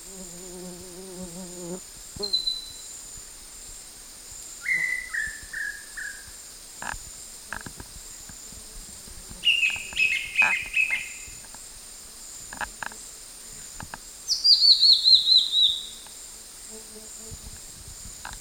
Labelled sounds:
Lawrence's Thrush (Turdus lawrencii)
- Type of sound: song